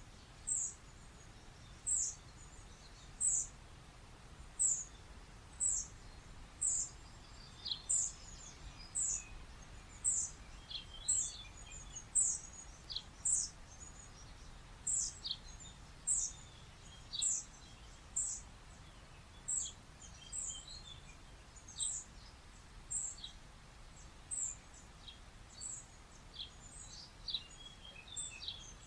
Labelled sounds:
Eurasian Wren (Troglodytes troglodytes)